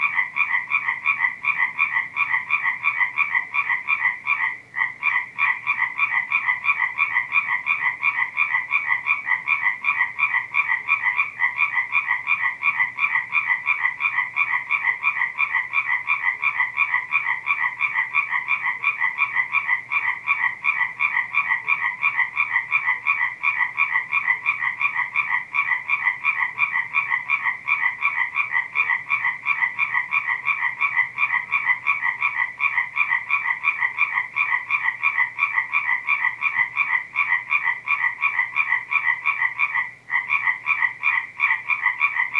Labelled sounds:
Hyla intermedia
- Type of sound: advertisement call